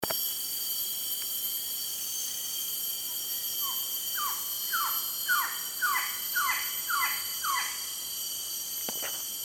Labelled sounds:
Red-naped Trogon (Harpactes kasumba)
- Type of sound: call
- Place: Johor, Panti Forest Reserve, Malaysia
- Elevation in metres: 10
- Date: 2022-06-15 10:30